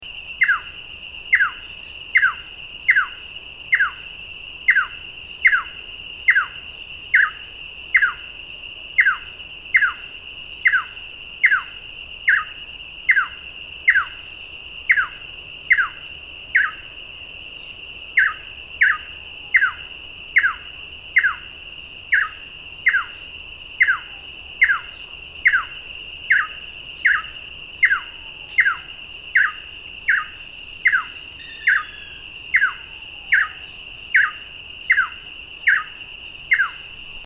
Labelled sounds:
Rosy Thrush-tanager (Rhodinocichla rosea)
- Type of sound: call?
- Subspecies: harterti
- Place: Clarita Botero, Ibagué, Tolima, Colombia
- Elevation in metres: 1700
- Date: 2011-07-01 07:50
- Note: natural vocalization; calls (or simple song)? from one of a pair